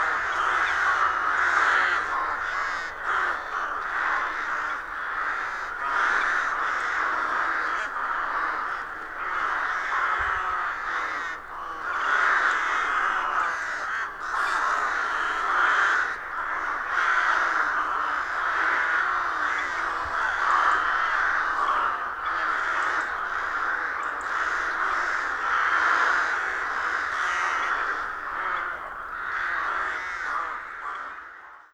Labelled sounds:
Rook (Corvus frugilegus)
- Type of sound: call